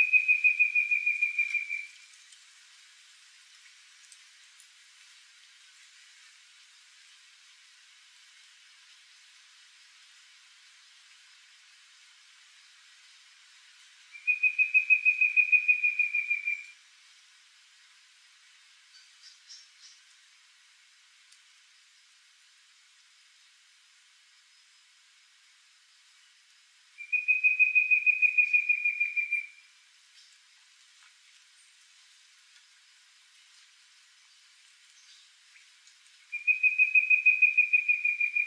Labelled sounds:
Western Fire-eye (Pyriglena maura)
- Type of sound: song